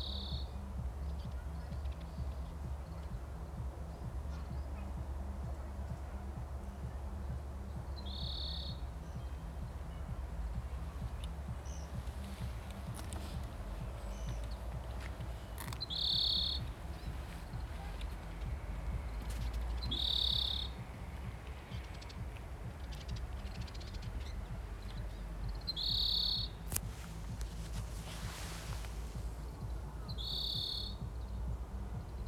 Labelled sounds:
Grey-capped Greenfinch (Chloris sinica)
- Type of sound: song